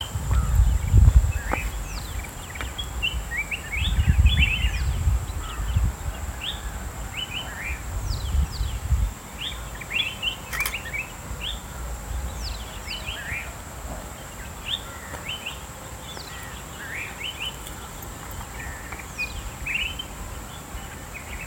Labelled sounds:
Flame-throated Bulbul (Rubigula gularis)
- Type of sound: call, song
- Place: Vythiry (near Pookode), Wayanad, Kerala, India
- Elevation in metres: 800
- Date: 2019-08-31 07:30